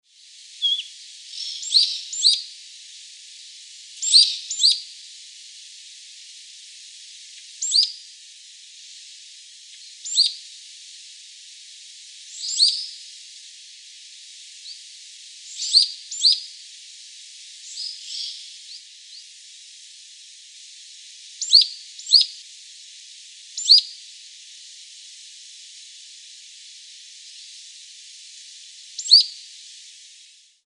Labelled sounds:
Chiguanco Thrush (Turdus chiguanco)
- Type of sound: song
- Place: Quebrada La Higuerita, San Luis, Argentina
- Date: 1998-07-10